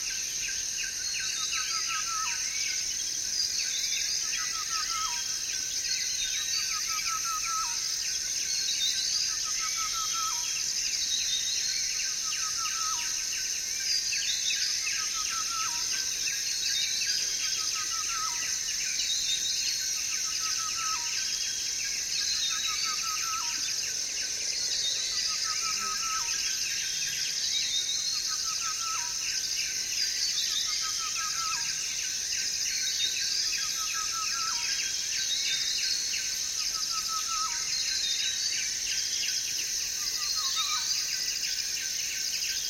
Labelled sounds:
Dark-throated Oriole (Oriolus xanthonotus)
- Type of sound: song